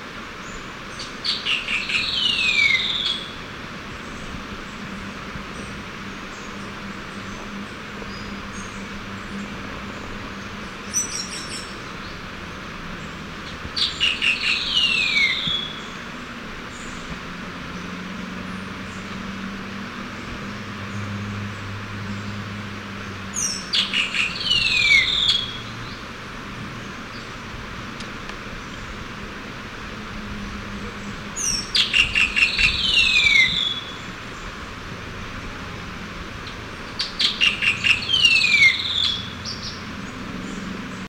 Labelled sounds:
Black-winged Saltator (Saltator atripennis)
- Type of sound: song